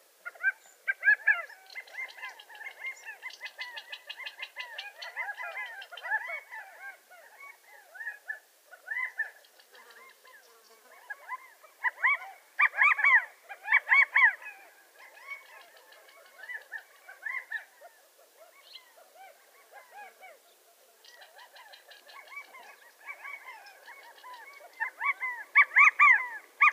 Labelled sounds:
California Quail (Callipepla californica)